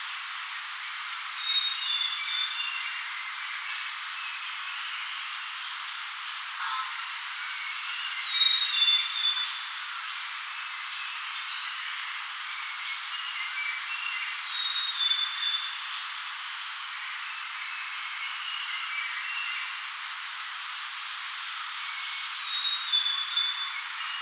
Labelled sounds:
Swynnerton's Robin (Swynnertonia swynnertoni)
- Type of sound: song
- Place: Vikongwa camp and general area, Ndundulu, Udzungwa Mts, Tanzania
- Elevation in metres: 1375
- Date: 2018-11-01 06:17